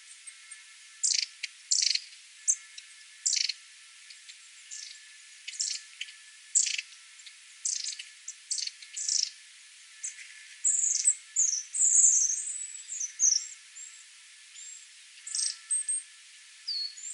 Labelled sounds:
Long-tailed Tit (Aegithalos caudatus)